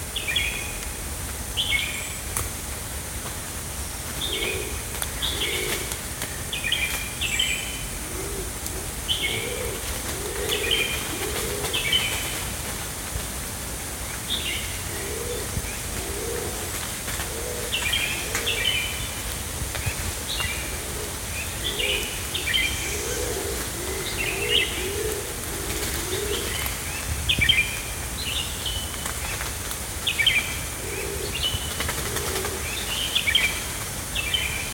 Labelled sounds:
Green Imperial Pigeon (Ducula aenea)